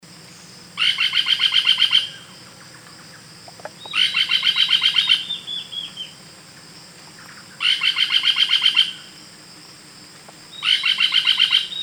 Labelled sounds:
Para Foliage-gleaner (Automolus paraensis)
- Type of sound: canto
- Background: Coraya Wren (Pheugopedius coraya)
- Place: Trilha Mata da Lagoa - Carajás, Parauapebas-PA, Pará, Brazil
- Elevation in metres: 680
- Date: 2017-04-03 08:15
- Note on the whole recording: habitat:Amazônia - Centro Xingu; recorder:Sony PCM-M10; microphone:Sennheiser ME-066; volume setting:5.; weather:Nublado